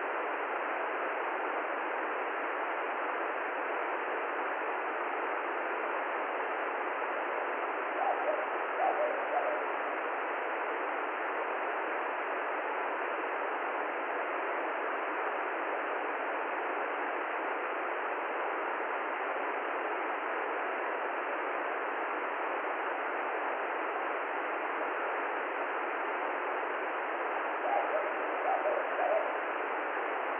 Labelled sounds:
African Wood Owl (Strix woodfordii)
- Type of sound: call